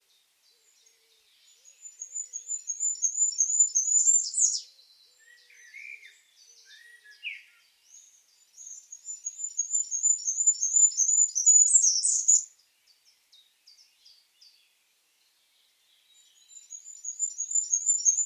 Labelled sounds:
Goldcrest (Regulus regulus)
- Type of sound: song
- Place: South Oxfordshire District (near Chinnor), Oxfordshire, England, United Kingdom
- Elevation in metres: 170
- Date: 2014-06-02 19:00